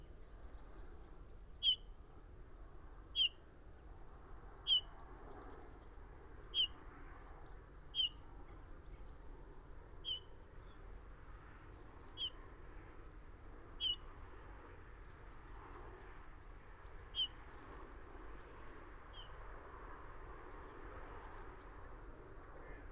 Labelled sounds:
Eurasian Bullfinch (Pyrrhula pyrrhula)
- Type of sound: call
- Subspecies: europaea
- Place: Ryedale District (near West Lutton), North Yorkshire, England, United Kingdom
- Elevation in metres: 90
- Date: 2018-12-02 08:37